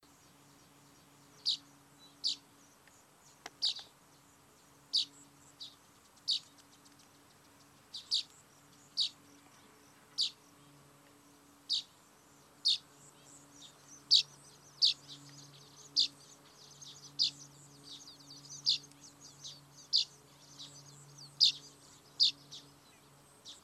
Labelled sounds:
Streaked Weaver (Ploceus manyar)
- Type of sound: call
- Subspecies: williamsoni
- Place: Nong Khor Airfield (near Laem Chabang), Amphoe Si Racha, Chang Wat Chon Buri, Thailand
- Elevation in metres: 70
- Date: 2019-07-24 07:10